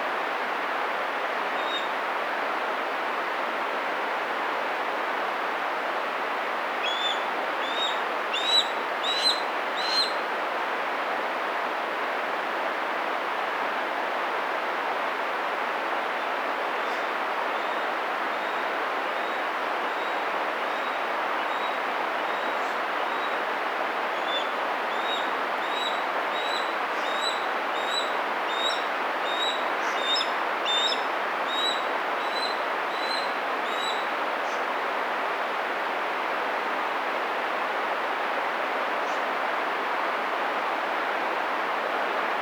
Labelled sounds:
Harris's Hawk (Parabuteo unicinctus)